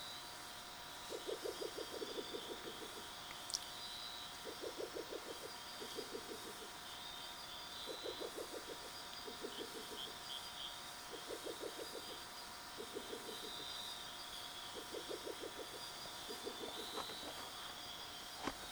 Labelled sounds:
Spectacled Owl (Pulsatrix perspicillata)
- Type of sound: song